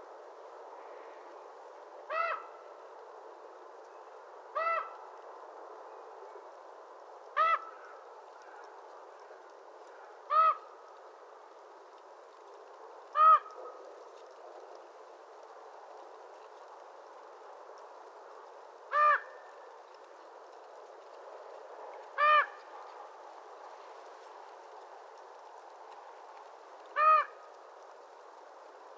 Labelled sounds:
Northern Raven (Corvus corax)